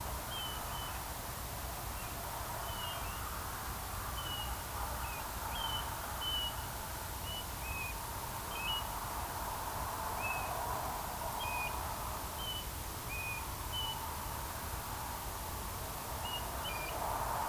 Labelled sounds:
European Golden Plover (Pluvialis apricaria)
- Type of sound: nocturnal flight call
- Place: Hessay, York, England, United Kingdom
- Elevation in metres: 20
- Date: 2022-09-13 22:00
- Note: Audiomoth recording, unmodified